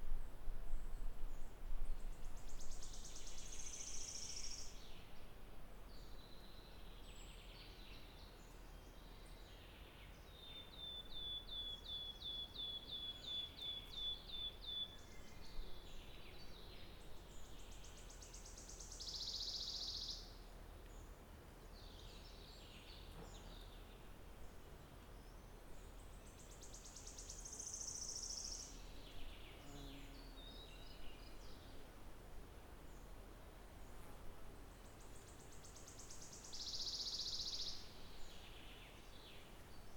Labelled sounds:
Wood Warbler (Phylloscopus sibilatrix)
- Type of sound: song